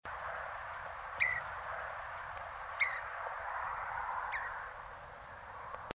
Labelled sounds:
Eurasian Dotterel (Charadrius morinellus)
- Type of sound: call
- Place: Szostakowo, Podlaskie Voivodeship, Poland
- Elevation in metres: 160
- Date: 2014-08-19 19:00
- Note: habitat: plowed field behaviour: birds calling during flight